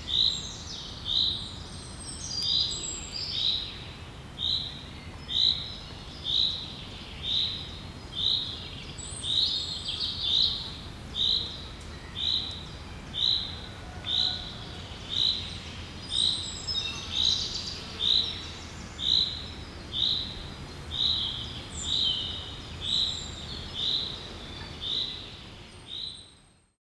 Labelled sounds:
Common Chaffinch (Fringilla coelebs)
- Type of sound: call